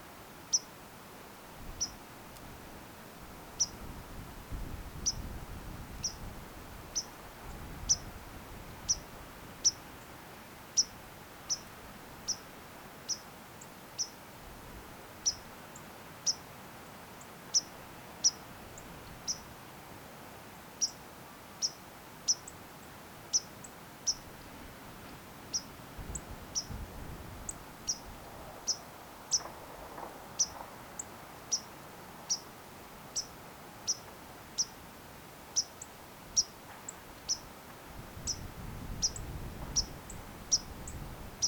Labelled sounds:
Swamp Sparrow (Melospiza georgiana)
- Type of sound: call